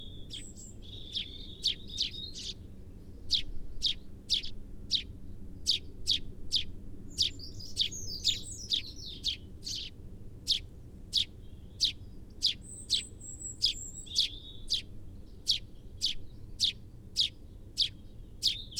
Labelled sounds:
Eurasian Tree Sparrow (Passer montanus)
- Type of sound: call
- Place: Ryedale District (near West Heslerton), North Yorkshire, England, United Kingdom
- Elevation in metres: 170
- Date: 2017-04-05 08:00